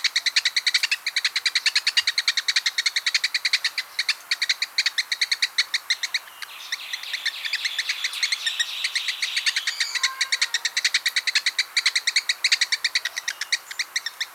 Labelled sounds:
Des Murs's Wiretail (Sylviorthorhynchus desmurii)
- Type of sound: alarm call